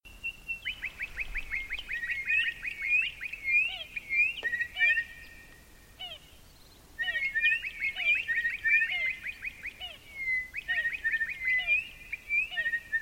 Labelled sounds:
Bokmakierie (Telophorus zeylonus)
- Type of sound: song
- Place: Graaff-Reinet, Western District, Eastern Cape, South Africa
- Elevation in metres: 1200
- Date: 2015-05-25 09:00